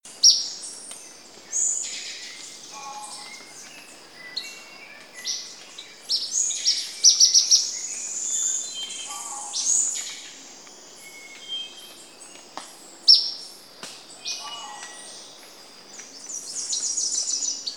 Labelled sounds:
Ornate Flycatcher (Myiotriccus ornatus)
- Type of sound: call, song
- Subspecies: stellatus
- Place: Milpe Garden, Ecuador
- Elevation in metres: 400
- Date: 2017-11-01 07:30